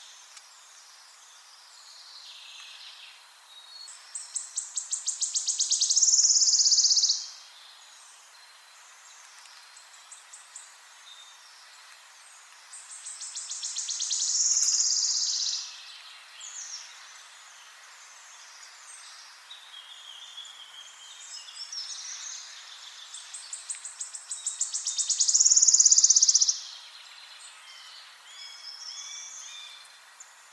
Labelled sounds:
Wood Warbler (Phylloscopus sibilatrix)